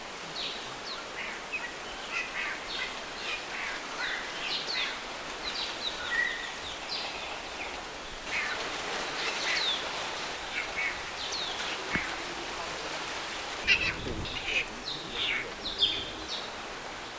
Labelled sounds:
Grey Friarbird (Philemon kisserensis)
- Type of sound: call, song
- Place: Leti Moa Lakor, Maluku Barat Daya, Maluku, Indonesia
- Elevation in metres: 90
- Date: 2014-10-14 14:00